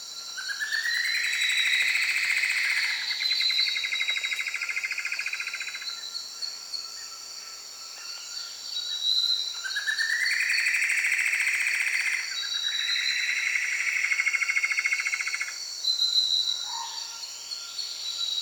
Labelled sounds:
Plumbeous Antbird (Myrmelastes hyperythrus)
- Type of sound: call